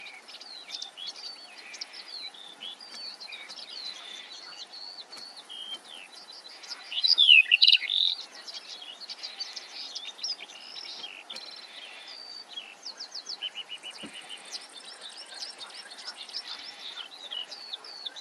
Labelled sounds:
Black-headed Bunting (Emberiza melanocephala)
- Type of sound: song
- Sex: male
- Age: adult
- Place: Čajkovci, Općina Vrpolje, Brodsko-posavska županija, Croatia
- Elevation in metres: 80
- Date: 2023-06-25 18:30